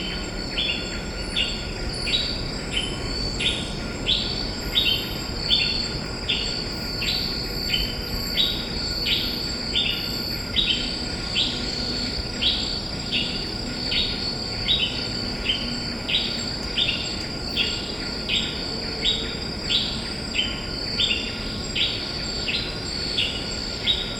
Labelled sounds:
Cream-vented Bulbul (Pycnonotus simplex)
- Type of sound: dawn song, song
- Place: Mandai Track 7, Singapore
- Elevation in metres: 10
- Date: 2021-06-19 07:00